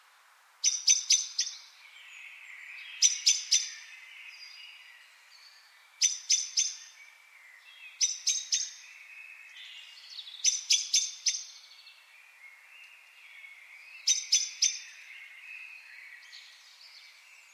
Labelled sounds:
Common Blackbird (Turdus merula)
- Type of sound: call
- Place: Frankfurt am Main, Darmstadt, Hessen, Germany
- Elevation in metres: 110
- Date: 2016-03-20 05:00
- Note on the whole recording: high pass filter, still dark in the morning